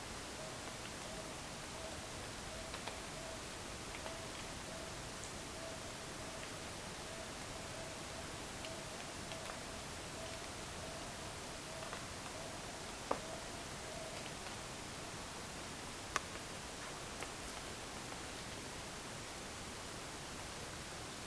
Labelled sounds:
Northern Boobook (Ninox japonica)
- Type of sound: song